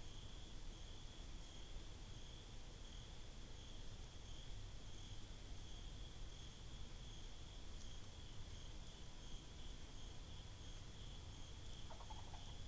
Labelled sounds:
Australian Masked Owl (Tyto novaehollandiae)